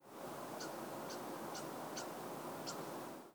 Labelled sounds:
Common Starling (Sturnus vulgaris)
- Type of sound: nocturnal flight call
- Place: Monument A Georges Brugmann (near Jette), Bruxelles, Belgium
- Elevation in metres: 40
- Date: 2021-03-10 01:55
- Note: NFC, nocmig recording. Editing: amplify +10 db